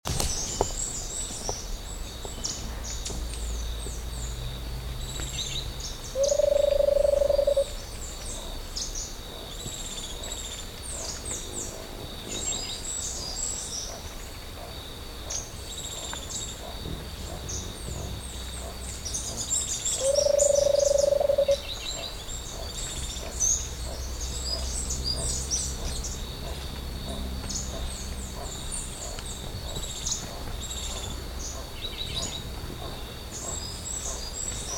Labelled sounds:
Red-headed Barbet (Eubucco bourcierii)
- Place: Reserva Bremen, bosque entresacado y secundarios, Colombia
- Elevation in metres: 1750
- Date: 2001-08-19